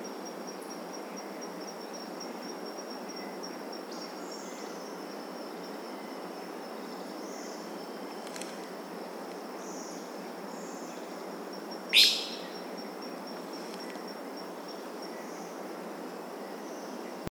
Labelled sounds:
Pale-browed Treehunter (Cichlocolaptes leucophrus)
- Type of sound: call